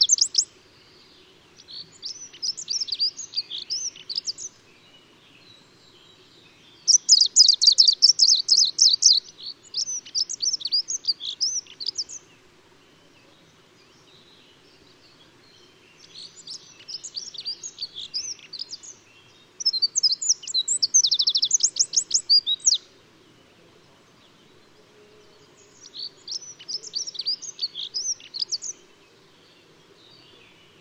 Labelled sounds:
Greenish Warbler (Phylloscopus trochiloides)
- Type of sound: aberrant, song, aberrant song
- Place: Kaltenbronn, Baden-Württemberg (near Gernsbach), Karlsruhe, Baden-Württemberg, Germany
- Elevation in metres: 900
- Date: 2013-06-30 07:56